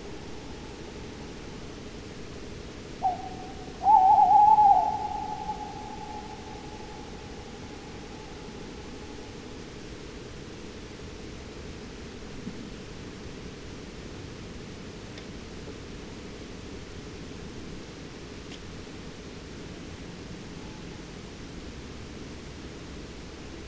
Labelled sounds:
Tawny Owl (Strix aluco)
- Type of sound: song